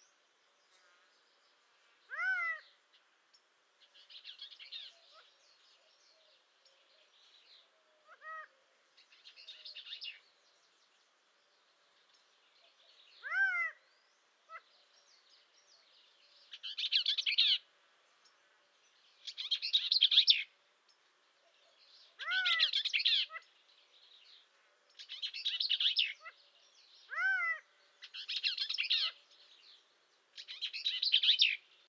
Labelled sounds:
Gambel's Quail (Callipepla gambelii)